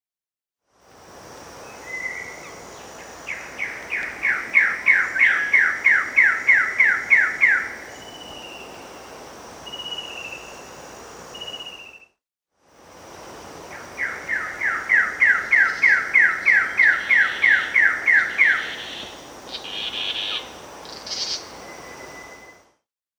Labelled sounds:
Magnificent Bird-of-paradise (Diphyllodes magnificus)
- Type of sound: song
- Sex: male
- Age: adult
- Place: Dablin Creek, Tabubil, Western Province, Papua New Guinea
- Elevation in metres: 850
- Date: 1993-10-09 07:30